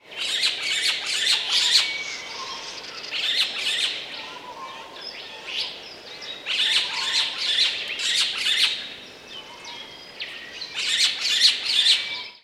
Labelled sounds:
White-bellied Cuckooshrike (Coracina papuensis)
- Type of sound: call
- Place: Genowlan Rd, Glen Alice, New South Wales, Australia
- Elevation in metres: 320
- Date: 2014-11-04 08:30